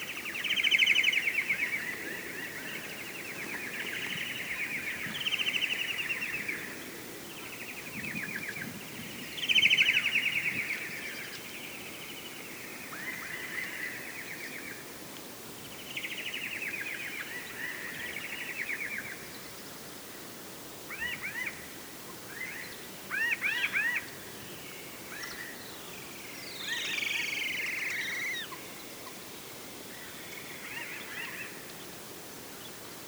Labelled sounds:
Pinyon Jay (Gymnorhinus cyanocephalus)
- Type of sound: call